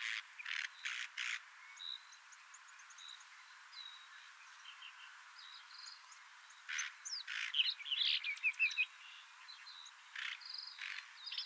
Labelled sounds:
Lark Sparrow (Chondestes grammacus)
- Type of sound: song